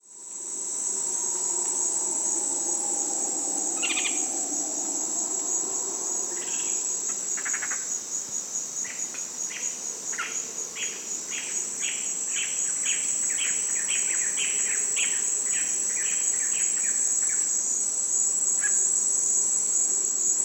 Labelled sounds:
Grey Antbird (Cercomacra cinerascens)
- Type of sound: call, song
- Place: Porto Alegre camp -- Biological Dynamics of Forest Fragments Project, Brazil
- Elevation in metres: 130
- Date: 2018-07-07 10:11